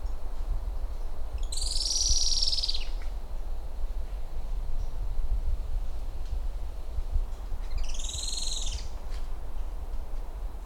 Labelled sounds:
Olivaceous Woodcreeper (Sittasomus griseicapillus)
- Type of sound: call?
- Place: Lagos de Montebello, Chiapas, Mexico
- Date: 2006-01-10 9:30
- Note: This bird also gave the long (10+ sec) monotone trill, which is not on the cut